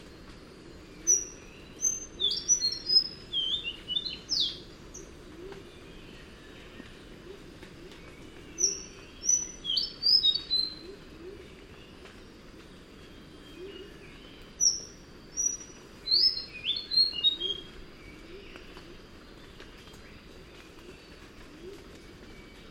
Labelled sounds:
Sulawesi Fantail (Rhipidura teysmanni)
- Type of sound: song
- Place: Gunung Ambang, Sulawesi, Indonesia
- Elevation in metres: 1300
- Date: 2017-08-03 07:30